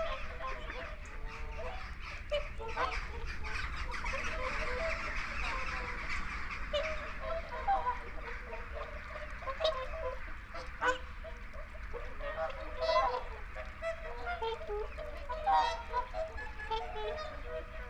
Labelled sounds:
Whooper Swan (Cygnus cygnus)